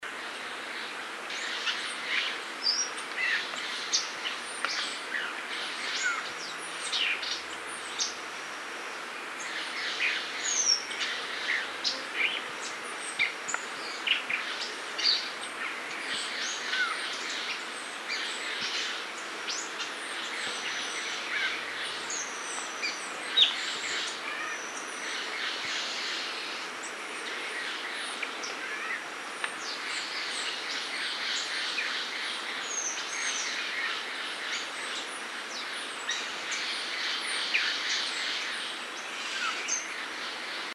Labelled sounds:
Violaceous Euphonia (Euphonia violacea)
- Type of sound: song
- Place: Serra do Quengo, Usina Frei Caneca, Jaqueira, Pernambuco, Brazil
- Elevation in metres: 750
- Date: 2003-10-03 9:40
- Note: DCB 458-13